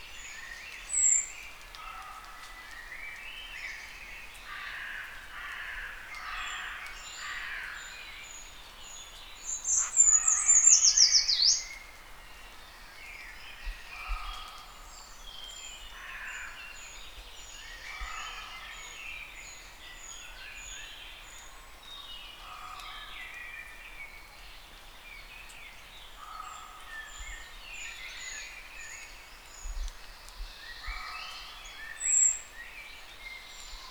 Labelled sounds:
Eurasian Treecreeper (Certhia familiaris)